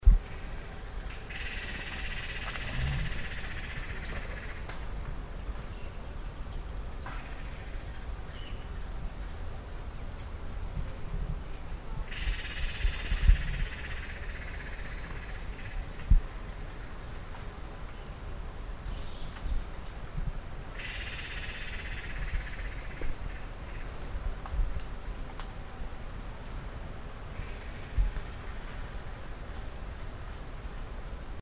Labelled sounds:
Pectoral Sparrow (Arremon taciturnus)
- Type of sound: song
- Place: Puerto Lopez, Rio Humea (meta), Colombia
- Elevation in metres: 100
- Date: 2010-10-11 08:03